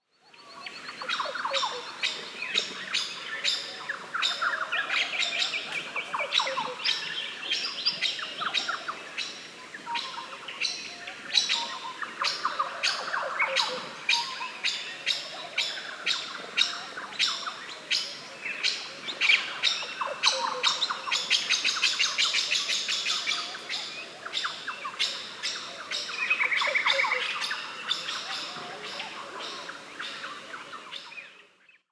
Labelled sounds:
Red-winged Parrot (Aprosmictus erythropterus)
- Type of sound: call
- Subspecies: coccineopterus
- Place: Mango Lagoon, Oyala-Thumotang NP, Queensland, Australia
- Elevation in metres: 80
- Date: 2018-08-30 09:00